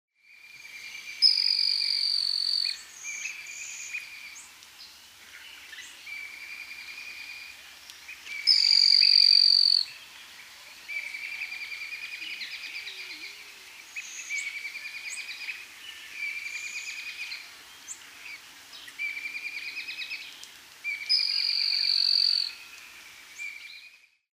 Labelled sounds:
Slender-billed Inezia (Inezia tenuirostris)
- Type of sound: call
- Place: Ecoparque Los Besotes, Valledupar, Cesar, Colombia
- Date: 2021-11-13 06:30